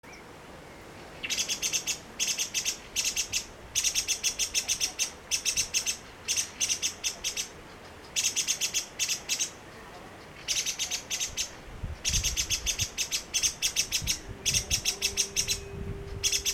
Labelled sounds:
Song Thrush (Turdus philomelos)
- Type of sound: alarm call
- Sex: female
- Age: adult
- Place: Viktoriya, gorod Cheboksary, Chuvashia, Russian Federation
- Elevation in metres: 120
- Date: 2020-06-20 16:30
- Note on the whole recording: The thrush emits such a scream at the hawk who eats his chick